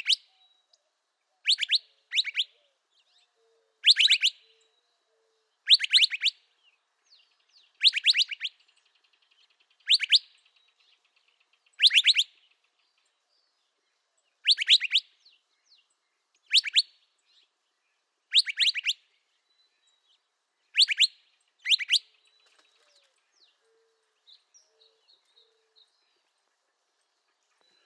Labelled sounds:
Curve-billed Thrasher (Toxostoma curvirostre)
- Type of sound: alarm call